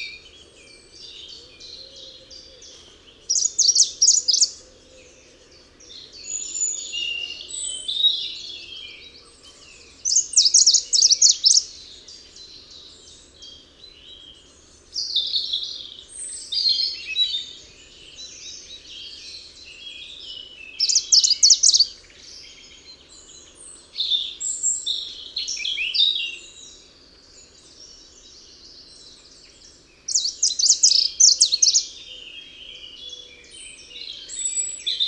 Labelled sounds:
Green Warbler (Phylloscopus nitidus)
- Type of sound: song